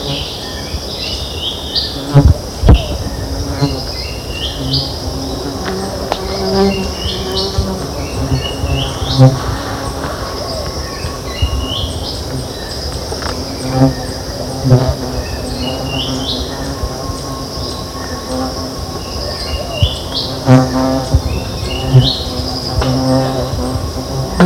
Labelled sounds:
Grey-throated Leaftosser (Sclerurus albigularis)
- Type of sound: song